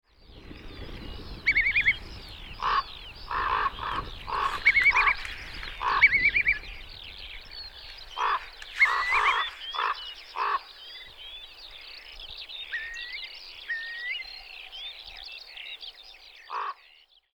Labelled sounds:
Eurasian Curlew (Numenius arquata)
- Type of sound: alarm call, call
- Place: Gmina Szreńsk (near Ostrów), mławski, mazowieckie, Poland
- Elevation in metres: 110
- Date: 2016-05-01 08:00